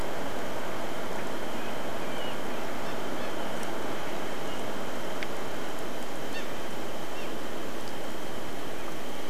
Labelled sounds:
Eurasian Coot (Fulica atra)
- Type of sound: nocturnal flight call
- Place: Sare, Pyrénées-Atlantiques, Nouvelle-Aquitaine, France
- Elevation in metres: 440
- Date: 2022-09-13 4:45